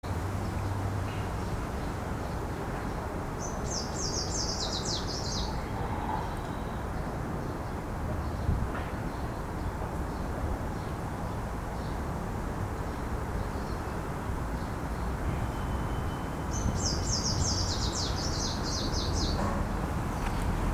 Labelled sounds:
Greenish Warbler (Phylloscopus trochiloides)
- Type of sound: song
- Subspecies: viridanus
- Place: Cheboksary, gorod Cheboksary, Chuvashia, Russian Federation
- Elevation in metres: 150
- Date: 2016-06-06 14:00